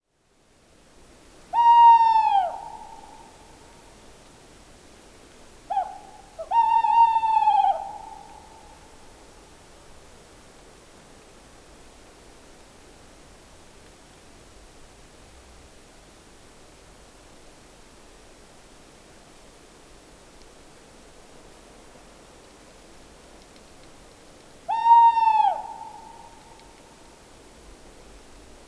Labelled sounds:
Tawny Owl (Strix aluco)
- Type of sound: call, song
- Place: Sotunki, Vantaa, Uusimaa, Finland
- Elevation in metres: 30
- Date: 2021-04-18 03:40